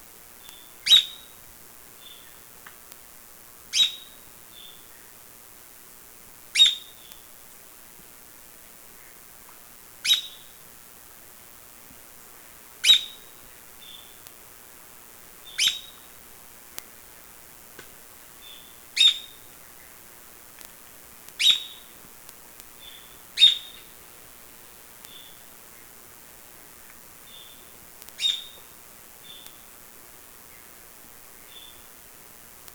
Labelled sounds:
Zeledon's Antbird (Percnostola zeledoni)